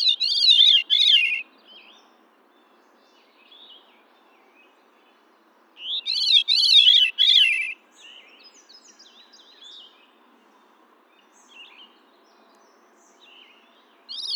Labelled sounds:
Veery (Catharus fuscescens)